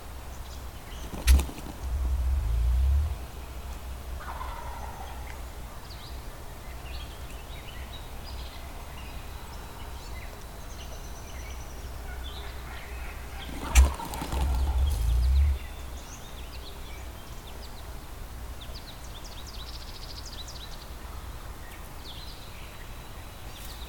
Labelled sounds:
Wild Turkey (Meleagris gallopavo)
- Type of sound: song